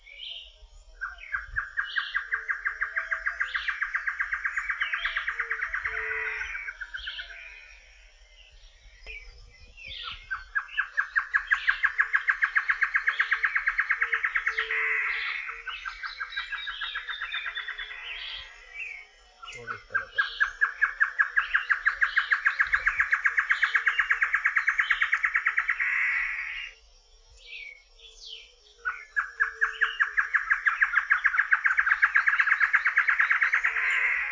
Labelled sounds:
Great Antshrike (Taraba major)
- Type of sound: song
- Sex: female, male
- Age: adult
- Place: Parque Nacional Predelta, Diamante Department, Entre Rios, Argentina
- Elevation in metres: 10
- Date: 2005-11-12 10:00
- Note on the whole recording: Duets (songs) of an antshrike pair, found in the undergrowth of native riparian forest